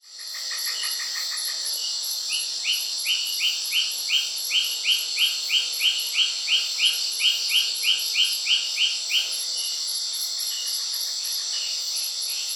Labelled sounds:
Hylarana laterimaculata
- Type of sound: advertisement call
- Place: Upper Peirce Forest, Singapore
- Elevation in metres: 50
- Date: 2020-06-21 21:00